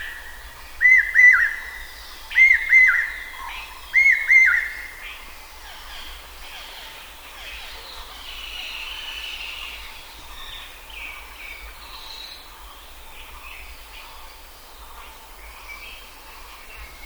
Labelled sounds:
Large Hawk-Cuckoo (Hierococcyx sparverioides)
- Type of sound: song